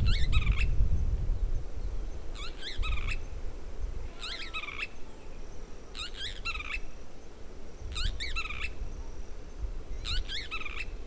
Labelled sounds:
Boat-billed Flycatcher (Megarynchus pitangua)
- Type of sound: song